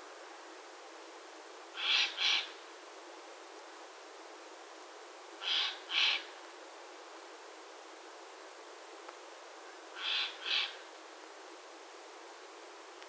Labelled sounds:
Eurasian Jay (Garrulus glandarius)
- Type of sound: call